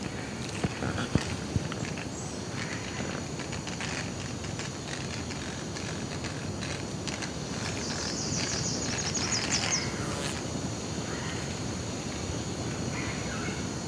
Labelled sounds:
Scarlet-banded Barbet (Capito wallacei)
- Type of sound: call
- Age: adult
- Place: Plataforma, San Martin, Peru
- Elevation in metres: 1600
- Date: 2013-06-27 10:30